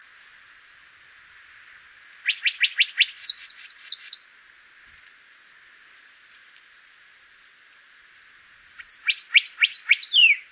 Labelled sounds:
Tit-like Dacnis (Xenodacnis parina)
- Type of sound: song
- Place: Llanganuco lake area, Ancash, Peru
- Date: 2008-07-24 14:00
- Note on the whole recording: ID certainty 100%. (Archiv. tape 531 side A track 142 seq. A)